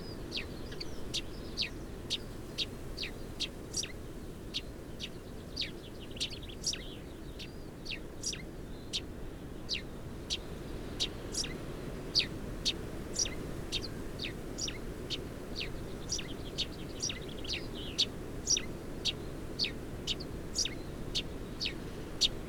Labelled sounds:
Eurasian Tree Sparrow (Passer montanus)
- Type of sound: song